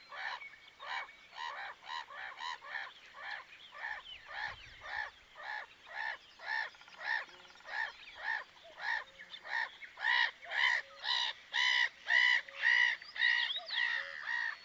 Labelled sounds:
Black-headed Gull (Chroicocephalus ridibundus)
- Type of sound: call